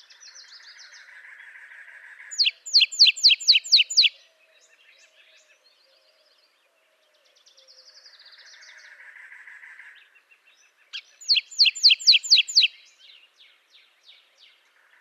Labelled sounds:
Canyon Towhee (Melozone fusca)
- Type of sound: song